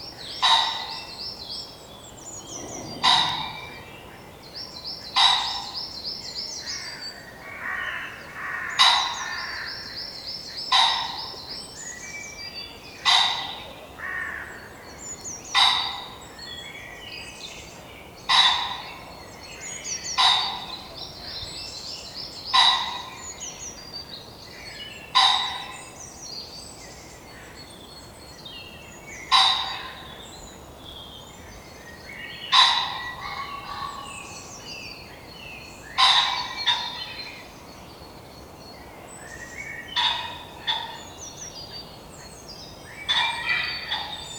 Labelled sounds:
Common Pheasant (Phasianus colchicus)
- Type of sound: call